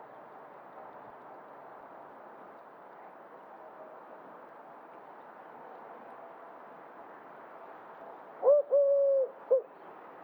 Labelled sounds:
Eurasian Collared Dove (Streptopelia decaocto)